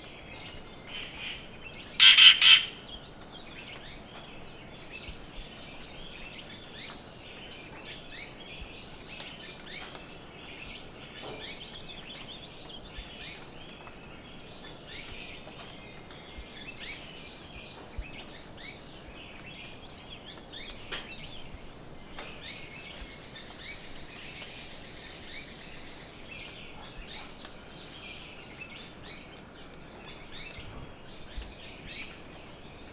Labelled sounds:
Inca Jay (Cyanocorax yncas)
- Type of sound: call